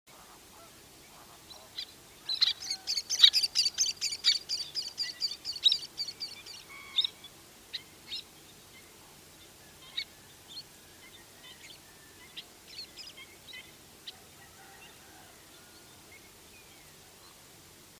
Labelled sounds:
Little Tern (Sternula albifrons)
- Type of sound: begging call, flight call
- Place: salinas de bonanza, sanlúcar de barrameda, cádiz, andalucía, Spain
- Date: 2016-08-07